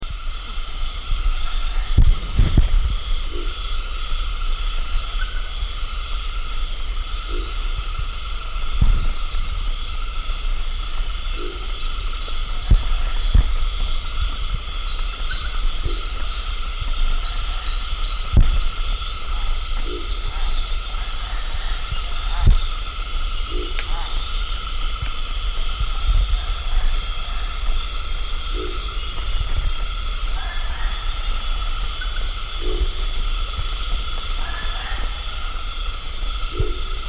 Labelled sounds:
Crested Owl (Lophostrix cristata)
- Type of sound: call
- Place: Shiripuno Amazon Lodge, Huaorani reserve, border of Orellana and Pastaza, Ecuador
- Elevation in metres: 350
- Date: 2005-05-20 19:00